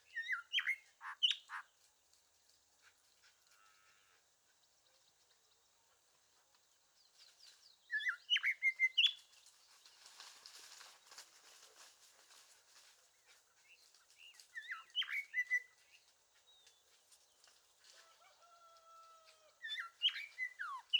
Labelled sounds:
Blue Mockingbird (Melanotis caerulescens)
- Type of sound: song